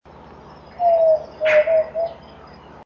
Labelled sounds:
Yellow-legged Tinamou (Crypturellus noctivagus)
- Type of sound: song
- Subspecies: zabele
- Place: Brazil RPPN Olho D'água do Urucu, Parambu, state of Ceará, Brazil
- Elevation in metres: 580
- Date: 2007-03-18 06:00